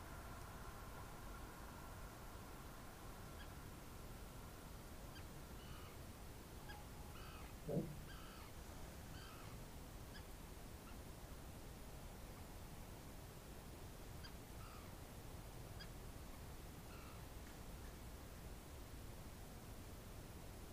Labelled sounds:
Common Tern (Sterna hirundo)
- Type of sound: nocturnal flight call
- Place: Saint-Avertin, Indre-et-Loire, Centre-Val de Loire, France
- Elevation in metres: 80
- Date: 2020-04-18 22:03